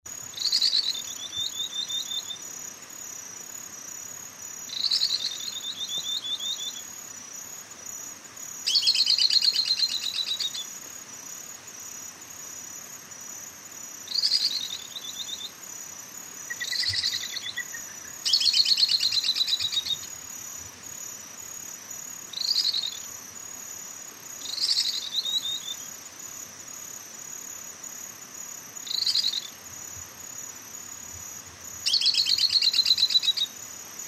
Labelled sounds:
Southern Beardless Tyrannulet (Camptostoma obsoletum)
- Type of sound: call, song
- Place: Córrego Bebedouro, Patrocínio, Minas Gerais state, Brazil
- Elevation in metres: 1000
- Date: 2011-03-06 09:00